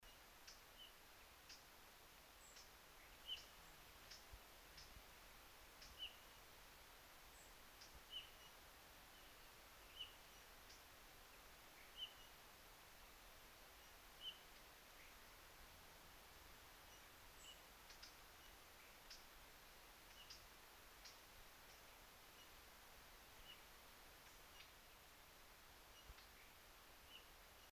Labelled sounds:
Eurasian Bullfinch (Pyrrhula pyrrhula)
- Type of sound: call
- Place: Córdoba, Córdoba, Andalucía, Spain
- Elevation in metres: 550
- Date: 2017-11-15